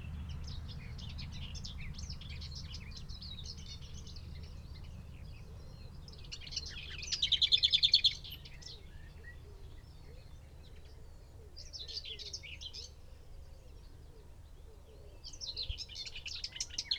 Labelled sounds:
Lesser Whitethroat (Curruca curruca)
- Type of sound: song